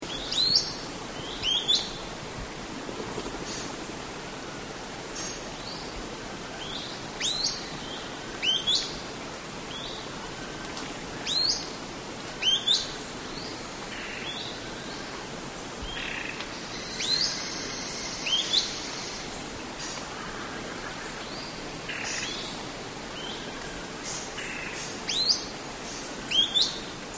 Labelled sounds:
Ochre-cheeked Spinetail (Synallaxis scutata)
- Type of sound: Song
- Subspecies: whitii
- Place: Chillaguatas, Tariquia, Tarija, Bolivia
- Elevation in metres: 1200
- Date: 1992-10-07 18:00